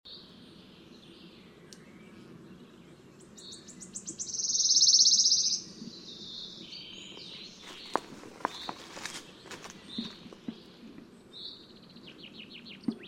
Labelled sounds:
Wood Warbler (Phylloscopus sibilatrix)
- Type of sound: song
- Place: Évosges, Ain, Auvergne-Rhône-Alpes, France
- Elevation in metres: 950
- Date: 2019-05-31 09:30